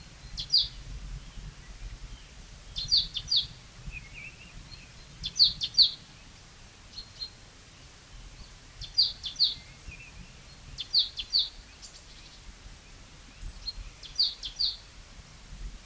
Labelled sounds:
Great Tit (Parus major)
- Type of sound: subsong